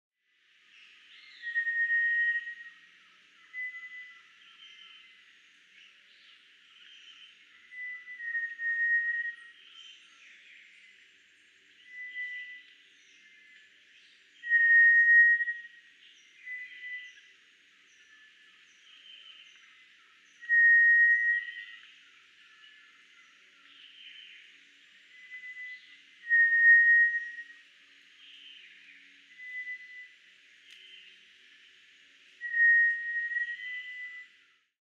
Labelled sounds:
Cinereous Tinamou (Crypturellus cinereus)
- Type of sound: song
- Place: Peperpot, Commewijne, Suriname
- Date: 2007-03-14